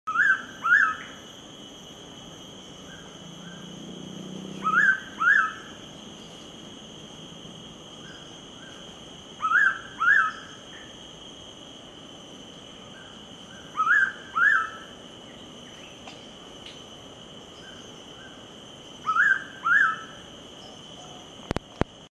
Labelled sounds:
Mangrove Pitta (Pitta megarhyncha)
- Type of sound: song
- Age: adult
- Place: Sungai Danga, Johor, Malaysia
- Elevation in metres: 0
- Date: 2019-05-01 15:30
- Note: 2 Pitta